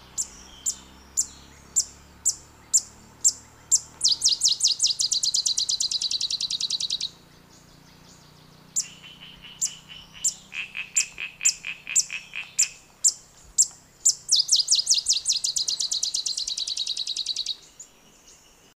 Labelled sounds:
Moustached Brushfinch (Atlapetes albofrenatus)
- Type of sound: song